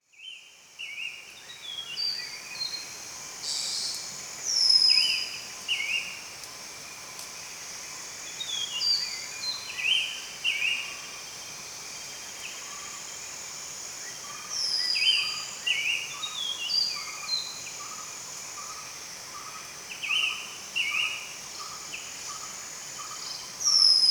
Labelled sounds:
Malayan Whistling Thrush (Myophonus robinsoni)
- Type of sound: call
- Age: adult
- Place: Gatehouse at top of old road, Fraser's Hill, Pahang, Malaysia
- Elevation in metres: 1200
- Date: 2022-06-15 07:00